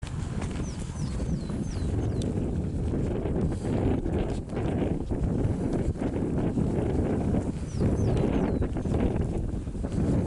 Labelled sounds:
Willow Tit (Poecile montanus)
- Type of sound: song
- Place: Balloo, Aa en Hunze, Drenthe, Netherlands
- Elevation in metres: 10
- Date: 2019-02-17 12:20
- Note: Not a good recording... First thought was Tree Pipit, then I saw a smallish bird fly up from some shrubs and figured it must be a mimicking Bluethroat. Although it's an early spring period, neither of those species should be here now. So it's probably a much more common species working on its song but still... presumed Meadow Pipit? edit: answer came up in the forum: Willow Tit hope to hear from you, Gerben